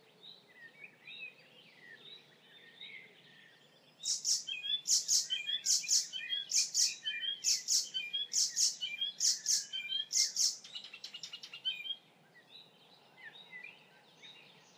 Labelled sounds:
Icterine Warbler (Hippolais icterina)
- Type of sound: song